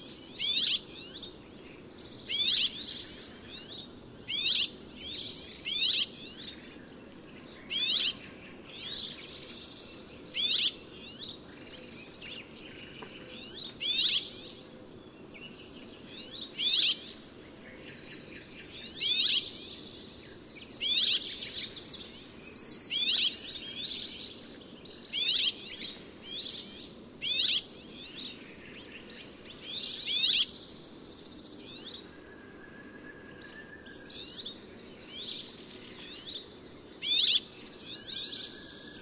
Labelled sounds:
Rock Sparrow (Petronia petronia)
- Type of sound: song